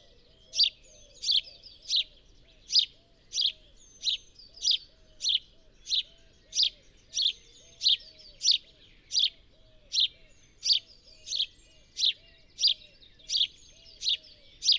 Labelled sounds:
House Sparrow (Passer domesticus)
- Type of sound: call